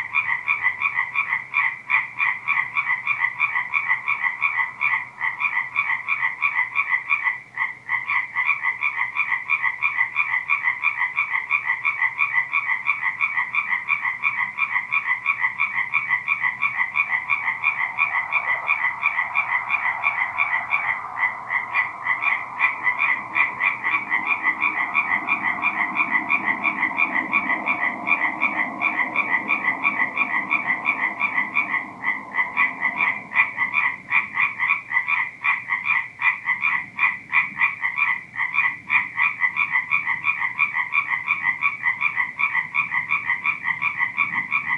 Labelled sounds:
Hyla intermedia
- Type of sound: advertisement call